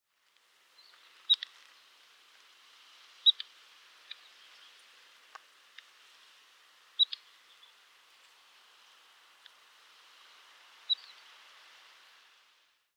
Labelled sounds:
Bluethroat (Luscinia svecica)
- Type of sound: call
- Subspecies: namnetum
- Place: Loix, Charente-Maritime, Nouvelle-Aquitaine, France
- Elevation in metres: 0
- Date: 2022-05-22 11:00